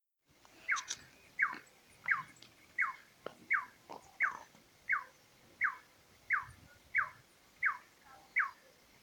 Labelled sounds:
Rosy Thrush-tanager (Rhodinocichla rosea)
- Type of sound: song
- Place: Anolaima, Cundinamarca, Colombia
- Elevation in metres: 1600
- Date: 2016-10-25 13:28